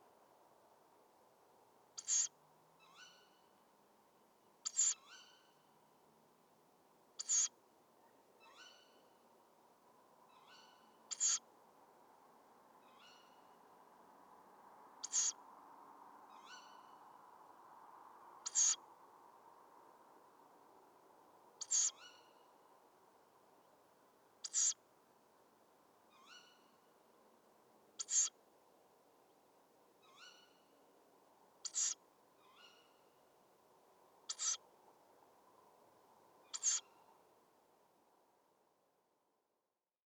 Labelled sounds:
Tawny Owl (Strix aluco)